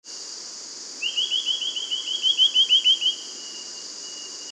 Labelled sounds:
Noisy Miner (Manorina melanocephala)
- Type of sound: Call
- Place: Mt Coot-Tha NP, Brisbane, Australia
- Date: 2011-12-30 13:48